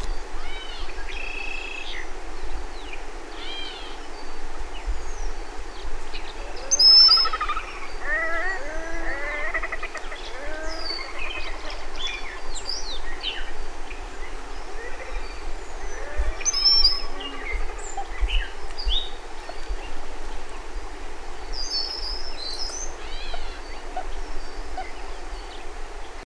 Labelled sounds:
Brown-headed Cowbird (Molothrus ater)
- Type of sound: call